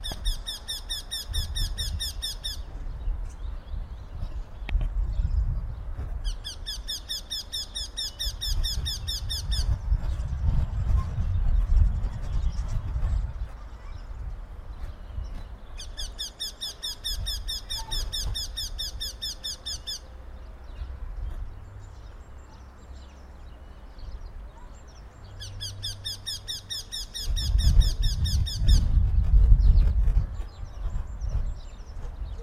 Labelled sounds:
Eurasian Wryneck (Jynx torquilla)
- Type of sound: song
- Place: Wrocław (near Wroclaw), Wrocław County, Dolnoslaskie, Poland
- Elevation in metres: 120
- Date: 2013-04-17 16:30